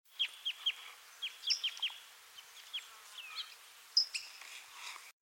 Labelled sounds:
Red Crossbill (Loxia curvirostra)
- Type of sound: flight call
- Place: Hunter Mountain, Death Valley National Park, Inyo County, United States
- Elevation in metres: 2100
- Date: 1998-07-28 10:00